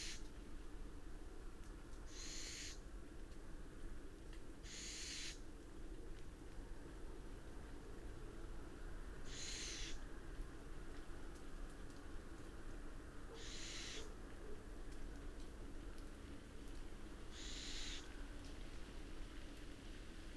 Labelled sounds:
Little Owl (Athene noctua)
- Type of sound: call